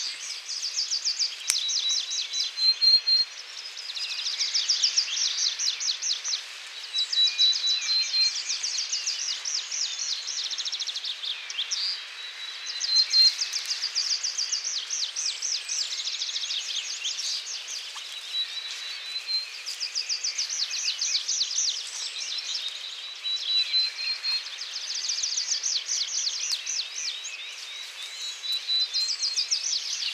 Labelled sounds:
Willow Tit (Poecile montanus)
- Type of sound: song, elongated song
- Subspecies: montanus
- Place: Saint-Jean-Saint-Nicolas, Hautes-Alpes, Provence-Alpes-Côte d'Azur, France
- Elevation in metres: 1800
- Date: 2021-05-29 06:00